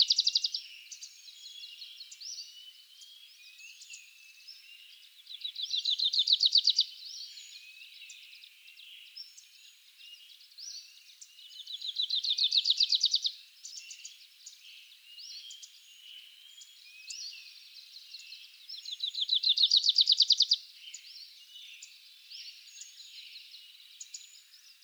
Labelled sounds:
Grace's Warbler (Setophaga graciae)